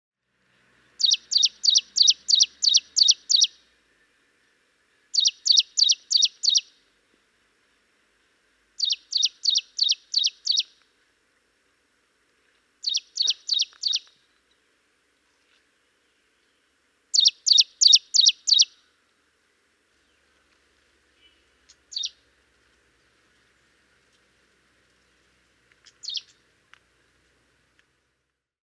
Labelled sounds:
Ashy Prinia (Prinia socialis)
- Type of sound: song
- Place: Pattipola area, Sri Lanka
- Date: 2016-03-24 11:30